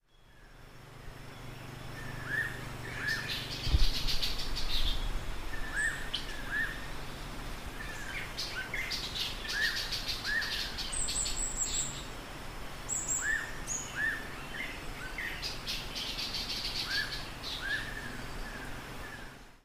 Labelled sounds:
Palawan Bulbul (Alophoixus frater)
- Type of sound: call
- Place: Near Sabang, Palawan, Philippines
- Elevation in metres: 90
- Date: 2014-07-23 06:30
- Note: Several birds seen in canopy of degraded forest. Chattering contact calls